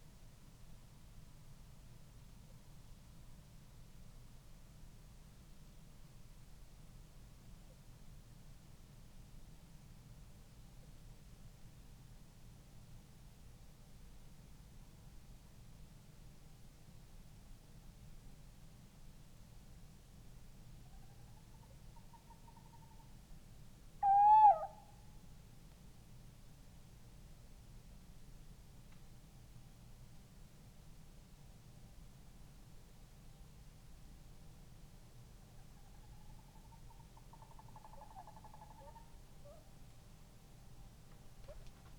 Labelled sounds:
Tawny Owl (Strix aluco)